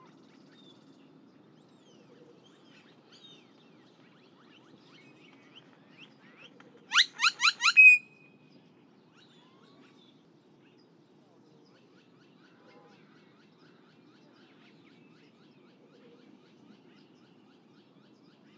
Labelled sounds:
Great-tailed Grackle (Quiscalus mexicanus)
- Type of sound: song